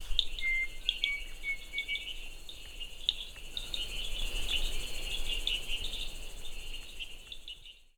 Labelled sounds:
Pavonine Cuckoo (Dromococcyx pavoninus)
- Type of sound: song
- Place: Finca La Garantía, Vereda Brisas del Tonce, Chameza, Casanare, Colombia
- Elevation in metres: 1800
- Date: 2015-04-09 18:00
- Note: ID accurancy: 95%. Habitat: low montane second growth forest. Distance to mic: 20 m. Tascam DR-100MKII Reference: 150408_0036